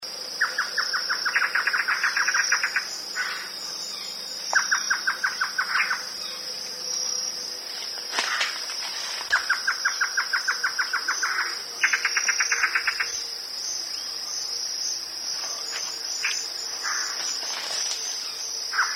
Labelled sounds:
Northern Slaty Antshrike (Thamnophilus punctatus)
- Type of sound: call
- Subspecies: punctatus
- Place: Manaus. BR174 km 45, Brazil
- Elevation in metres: 100
- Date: 2001-07-09 07:47